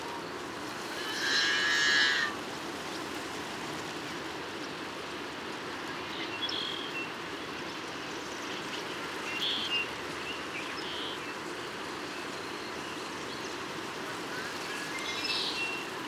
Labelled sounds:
Yellow-headed Blackbird (Xanthocephalus xanthocephalus)
- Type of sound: call, song
- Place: Iona Beach Regional Park, British Columbia, Canada
- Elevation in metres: 10
- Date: 2019-05-24 08:00